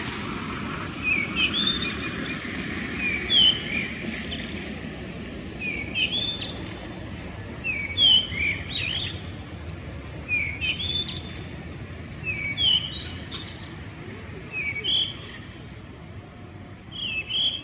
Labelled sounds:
Great Thrush (Turdus fuscater)
- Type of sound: song